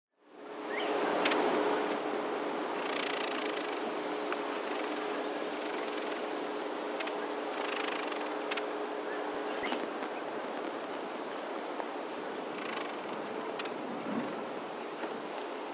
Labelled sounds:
Hooded Oriole (Icterus cucullatus)
- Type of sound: alarm call, call, song
- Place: Edinburg, Hidalgo, Texas, United States
- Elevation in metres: 20
- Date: 2017-04-27 09:00
- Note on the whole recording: Rattle, quiet "whee?" calls, and quiet song (at 0:57) from a pair after playback. Perched about 2-4m up in open Prosopis near ranch houses and small pond